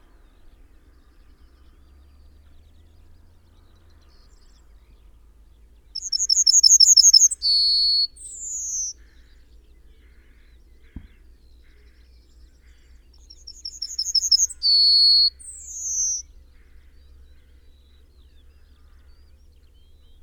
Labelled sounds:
Yellowhammer (Emberiza citrinella)
- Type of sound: song
- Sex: male
- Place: Ryedale District (near Helperthorpe), North Yorkshire, England, United Kingdom
- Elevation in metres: 80
- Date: 2011-06-03 06:46